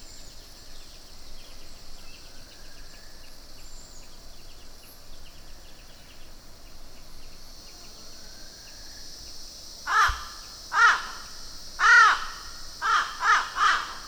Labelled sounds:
White-billed Crow (Corvus woodfordi)
- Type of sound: call